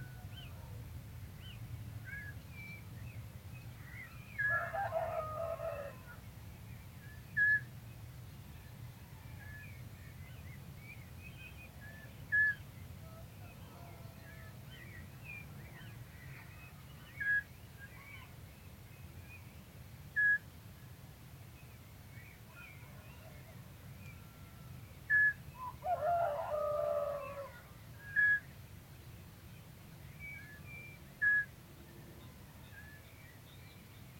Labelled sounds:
Eurasian Scops Owl (Otus scops)
- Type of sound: song